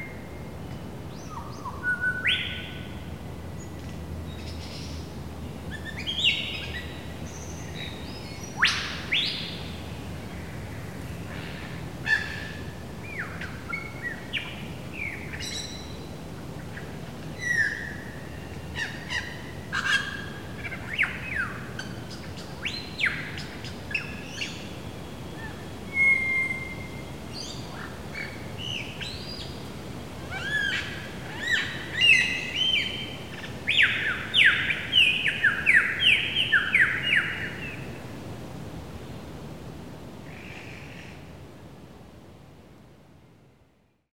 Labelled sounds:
Superb Lyrebird (Menura novaehollandiae)
- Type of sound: song